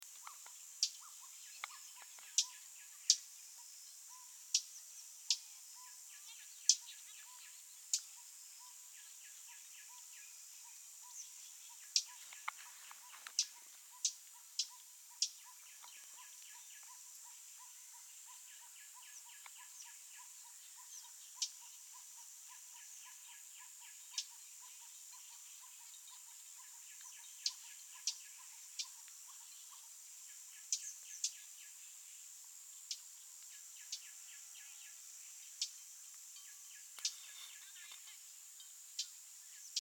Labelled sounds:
Dusky Warbler (Phylloscopus fuscatus)
- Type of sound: call
- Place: Kiat Ngong wetland, Laos
- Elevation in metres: 150
- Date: 2008-12-20 06:00